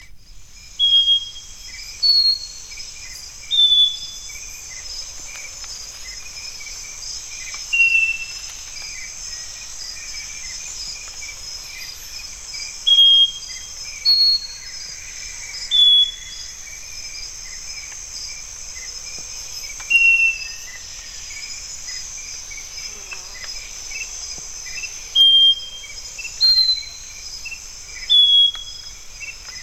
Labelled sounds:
Southern Nightingale-Wren (Microcerculus marginatus)
- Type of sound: song
- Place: La Mision Limestone hills, Falcon, Venezuela
- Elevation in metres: 50
- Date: 1996-11-02 07:00
- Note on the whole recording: ID certainty 100%. (Archiv. tape 46 side B track 17 seq. A)